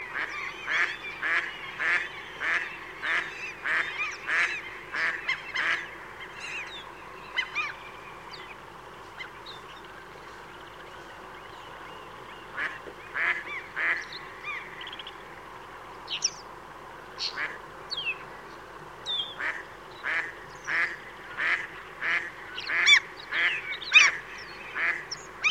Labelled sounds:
Mallard (Anas platyrhynchos)
- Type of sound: call
- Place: Selnesbukta, Tromsø, Norway
- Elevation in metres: 5
- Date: 2012-04-14 06:15
- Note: Telinga stereo H4n